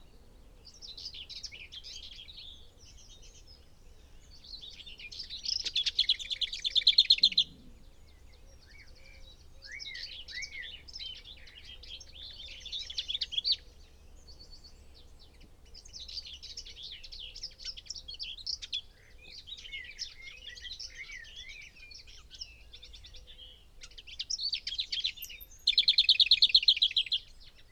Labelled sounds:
Lesser Whitethroat (Curruca curruca)
- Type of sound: song